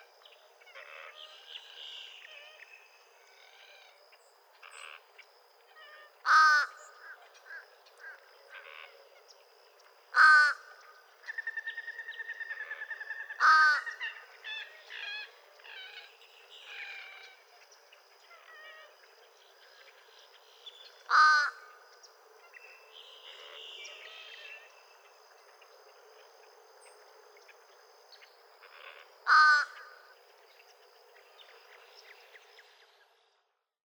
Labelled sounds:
Fish Crow (Corvus ossifragus)
- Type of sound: call